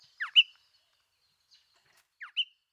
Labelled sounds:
Blue Mockingbird (Melanotis caerulescens)
- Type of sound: call
- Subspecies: caerulescens
- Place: San Pablo Etla, San Pablo Etla, Oaxaca, Mexico
- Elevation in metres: 1700
- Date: 2021-03-09 07:30